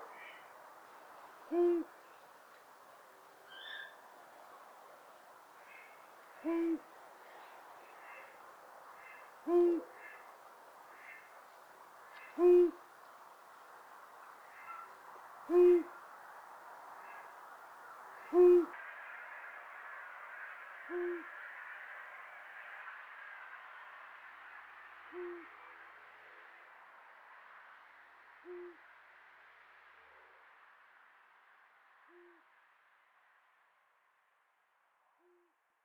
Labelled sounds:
Long-eared Owl (Asio otus)
- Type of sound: call